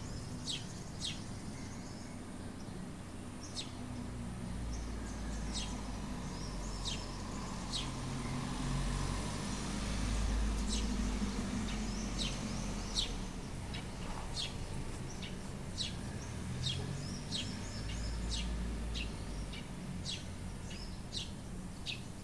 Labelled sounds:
Eurasian Tree Sparrow (Passer montanus)